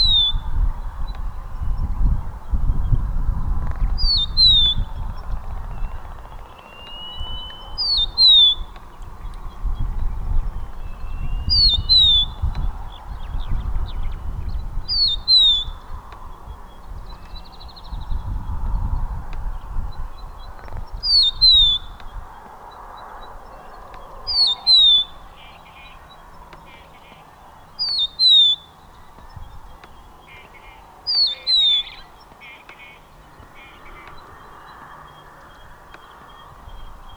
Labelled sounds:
Rufous-naped Lark (Mirafra africana)
- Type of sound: call